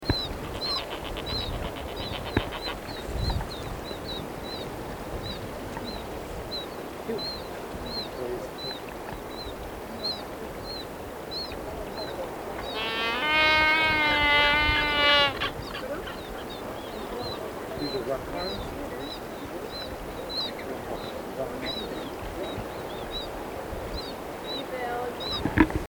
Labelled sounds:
Black-browed Albatross (Thalassarche melanophris)
- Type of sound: call
- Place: West Point, Falkland Islands, United Kingdom
- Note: Previously published on AVoCet as AV7563. Certainty: 100%. ID determined by: seen. GPS: GeoHack. digitized from cassette